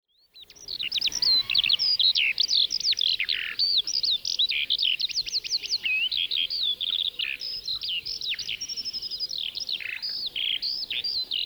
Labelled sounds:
Eurasian Skylark (Alauda arvensis)
- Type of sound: song
- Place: Stange, Hedmark, Norway
- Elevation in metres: 150
- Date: 2017-04-01 08:00